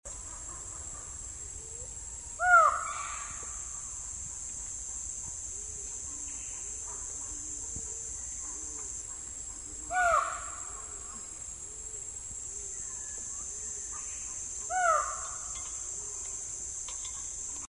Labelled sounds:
Twelve-wired Bird-of-paradise (Seleucidis melanoleucus)
- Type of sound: call
- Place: Ekame Lodge, Elevala River, not far from Kiunga, Western Province, Papua New Guinea
- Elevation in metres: 50
- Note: male at lek